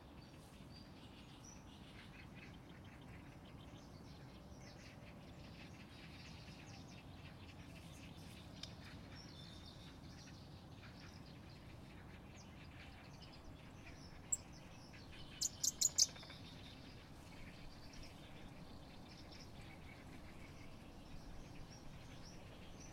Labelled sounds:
Black-browed Reed Warbler (Acrocephalus bistrigiceps)
- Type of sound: song